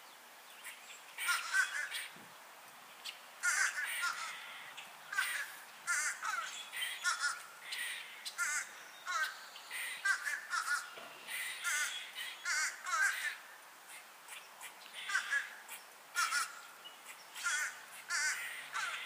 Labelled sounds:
Fish Crow (Corvus ossifragus)
- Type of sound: call